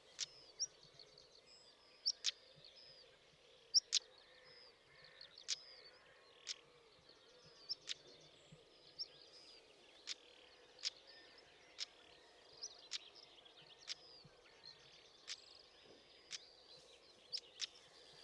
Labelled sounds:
European Stonechat (Saxicola rubicola)
- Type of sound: alarm call, call, flight call
- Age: juvenile
- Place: Les Bréviaires, Yvelines, Île-de-France, France
- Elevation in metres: 170
- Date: 2020-05-24 06:00